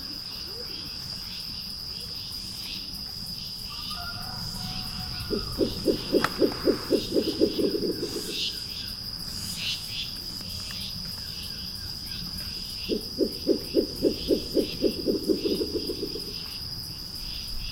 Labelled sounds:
Spectacled Owl (Pulsatrix perspicillata)
- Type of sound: song